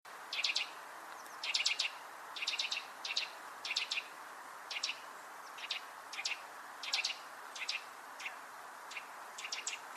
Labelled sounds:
Eurasian Nuthatch (Sitta europaea)
- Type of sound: alarm call
- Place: Heiligenberg (Heidelberg), Karlsruhe, Baden-Württemberg, Germany
- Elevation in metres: 440
- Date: 2018-12-27 12:02